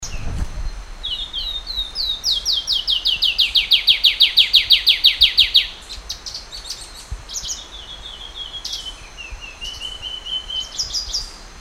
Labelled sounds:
Buff-rumped Warbler (Myiothlypis fulvicauda)
- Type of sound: song
- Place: Puentes Colgantes, Arenal, San Carlos, Alajuela, Costa Rica
- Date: 2009-09-09 6:20